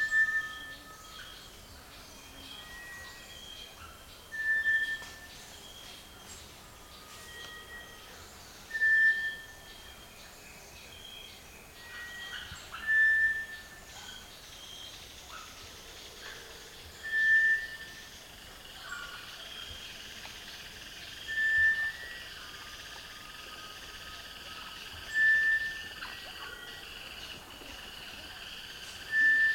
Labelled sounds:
Cinereous Tinamou (Crypturellus cinereus)
- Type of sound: song